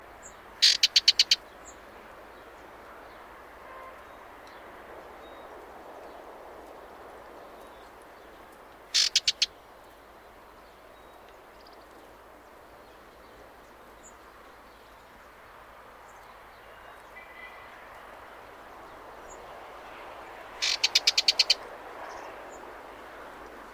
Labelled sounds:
Sardinian Warbler (Curruca melanocephala)
- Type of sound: alarm call
- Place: Oualidia, Morocco
- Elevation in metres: 0
- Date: 2012-04-24 06:30